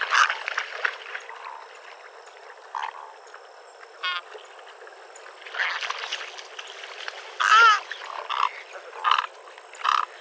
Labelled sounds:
Great Egret (Ardea alba)
- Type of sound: call